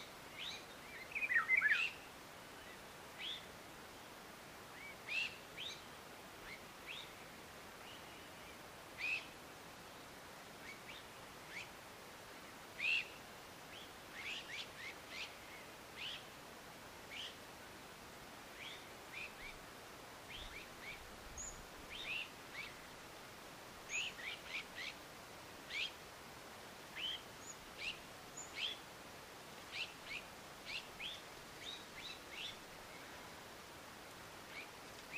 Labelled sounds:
Iberian Magpie (Cyanopica cooki)
- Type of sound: call